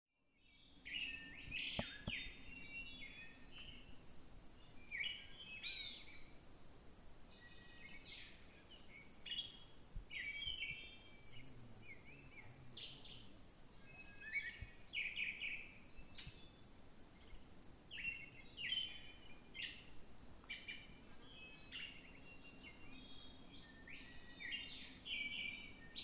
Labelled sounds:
Black Thrush (Turdus infuscatus)
- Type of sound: song
- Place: PN La Tigra--Sector Jutiapa sendero principal (Reales Minas), Francisco Morazán, HN, Honduras
- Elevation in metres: 2100
- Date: 2015-05-09 05:30